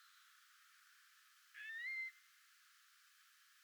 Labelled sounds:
Eurasian Curlew (Numenius arquata)
- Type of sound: nocturnal flight call
- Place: Landerneau, Finistère, Bretagne, France
- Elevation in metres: 70
- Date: 2022-03-26 22:40